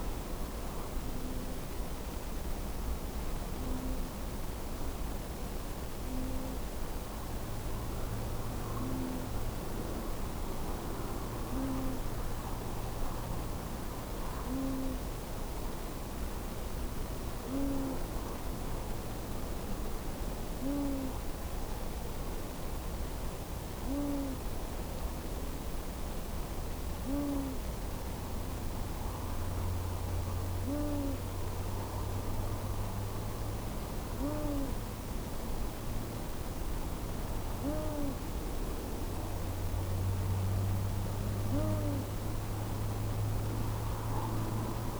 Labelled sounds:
Long-eared Owl (Asio otus)
- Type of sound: song
- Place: Cannock Chase, Staffordshire, England, United Kingdom
- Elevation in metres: 190
- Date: 2023-02-09 22:46